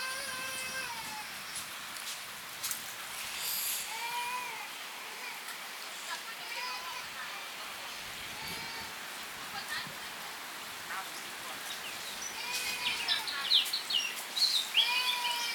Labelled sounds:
Vanuatu White-eye (Zosterops flavifrons)
- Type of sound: song